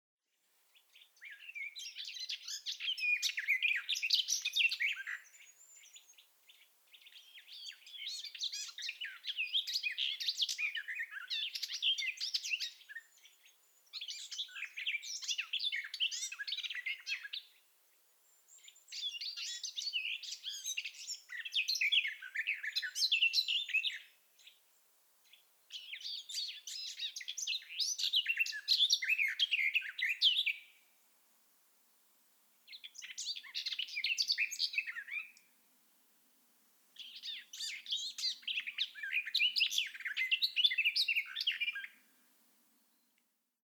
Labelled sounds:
Garden Warbler (Sylvia borin)
- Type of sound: song
- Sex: male
- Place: Høsbjør, Ringsaker, County of Hedmark, Norway
- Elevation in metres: 150
- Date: 2016-07-04 10:30